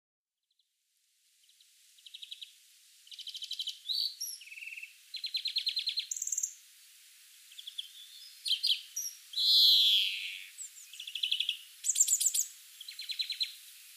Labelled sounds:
European Greenfinch (Chloris chloris)
- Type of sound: song
- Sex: male
- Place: Laarne, East Flanders, Flemish Region, Belgium
- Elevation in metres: 5
- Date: 2013-06-01 09:00
- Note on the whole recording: Locatie: Kalkendorp, woongebied met tuinen en hofjes